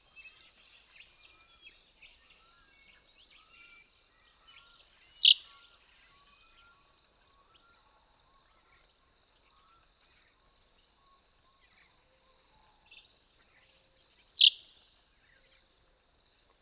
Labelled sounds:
Rufous Songlark (Cincloramphus mathewsi)